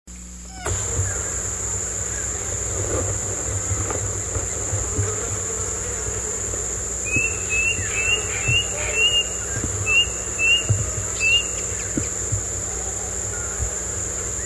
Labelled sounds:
Striped Cuckoo (Tapera naevia)
- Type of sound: song
- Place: Paraguay
- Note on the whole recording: shrubby second growth